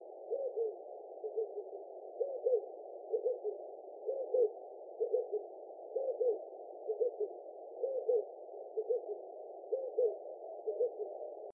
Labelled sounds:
Red-eyed Dove (Streptopelia semitorquata)
- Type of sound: song
- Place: Karatu, Arusha Region, Tanzania
- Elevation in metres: 1000
- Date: 2018-06-09 15:00